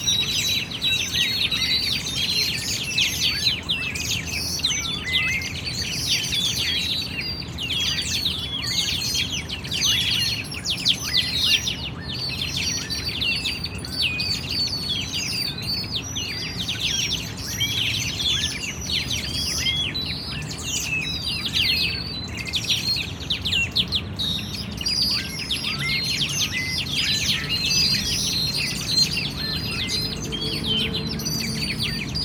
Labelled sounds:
Scrub Blackbird (Dives warczewiczi)